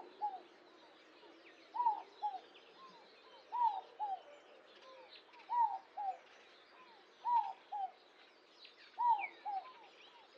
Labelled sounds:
Inca Dove (Columbina inca)
- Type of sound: song